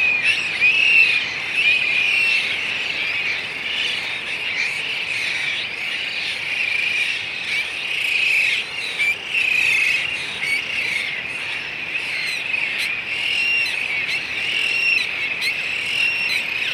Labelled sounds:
Cassin's Auklet (Ptychoramphus aleuticus)
- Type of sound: song